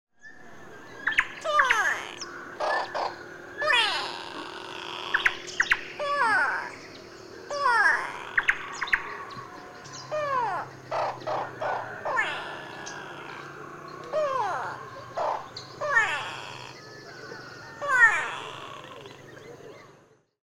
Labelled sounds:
Grey Go-away-bird (Crinifer concolor)
- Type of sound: call
- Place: Okavango river area, Rundu, Namibia
- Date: 2016-11-17 7:00